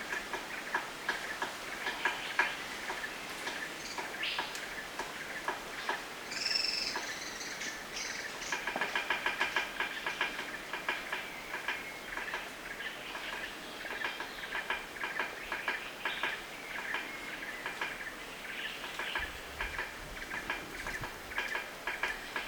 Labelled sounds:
White-browed Piculet (Sasia ochracea)